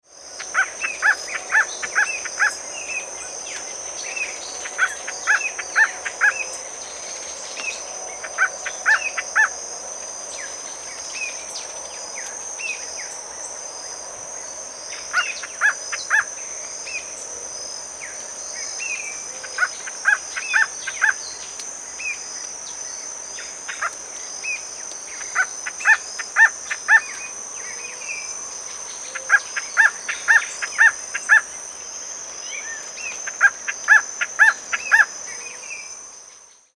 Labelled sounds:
Rio Branco Antbird (Cercomacra carbonaria)
- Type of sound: song
- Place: Urariquera bridge, north of Boa Vista, Brazil
- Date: 2010-11-22